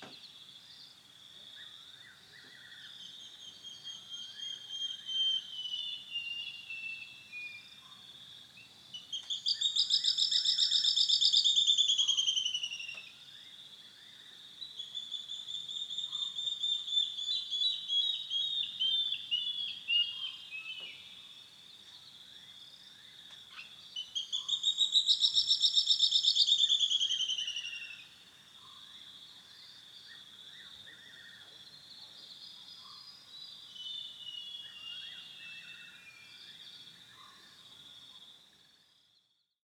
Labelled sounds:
Water Thick-knee (Burhinus vermiculatus)
- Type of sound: song